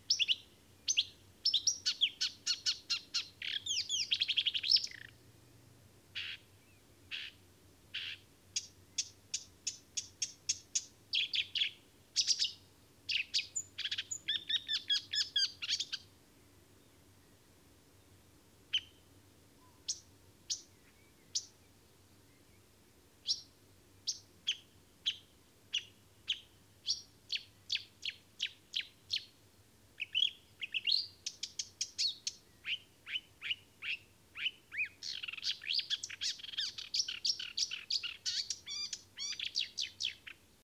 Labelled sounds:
Marsh Warbler (Acrocephalus palustris)
- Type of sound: song